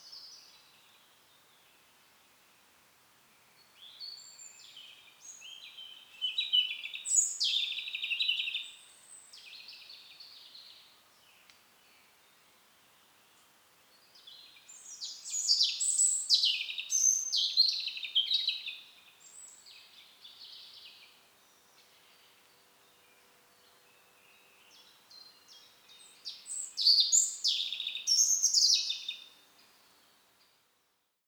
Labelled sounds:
European Robin (Erithacus rubecula)
- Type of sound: song